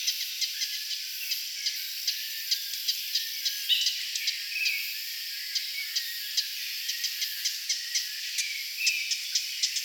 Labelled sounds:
Olive Sunbird (Cyanomitra olivacea)
- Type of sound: call
- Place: Vikongwa camp and general area, Ndundulu, Udzungwa Mts, Tanzania
- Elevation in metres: 1385
- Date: 2018-11-02 09:00
- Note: Volume increase and high pass filter applied using Audacity. Also, gave cut away species